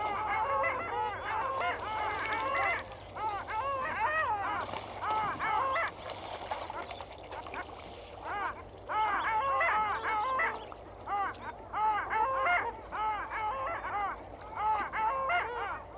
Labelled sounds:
Long-tailed Duck (Clangula hyemalis)
- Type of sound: song